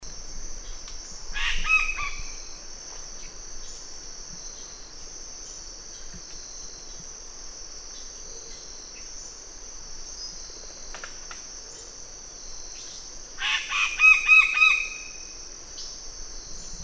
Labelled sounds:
Vogelkop Melidectes (Melidectes leucostephes)
- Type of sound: call
- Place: Garden House, Arfak Mountains, Papua, Indonesia
- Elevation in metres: 1700
- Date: 2009-07-15 17:30